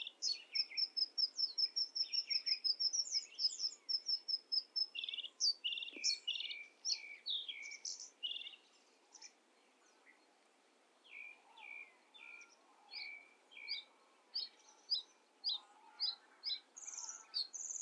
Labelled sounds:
Bluethroat (Luscinia svecica)
- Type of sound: song